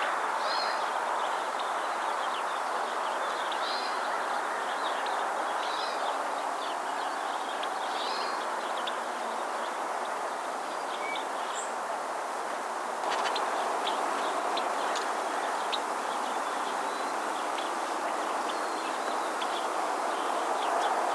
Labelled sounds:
Purple Finch (Haemorhous purpureus)